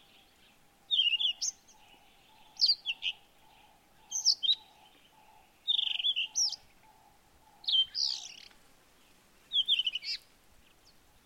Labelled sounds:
Rufous-tailed Scrub Robin (Cercotrichas galactotes)
- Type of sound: song